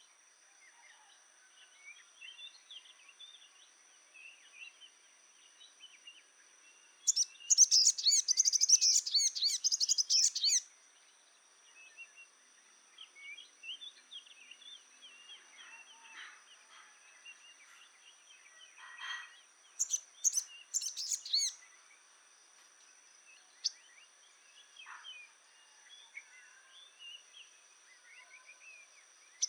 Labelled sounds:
Olive-backed Sunbird (Cinnyris jugularis)
- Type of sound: song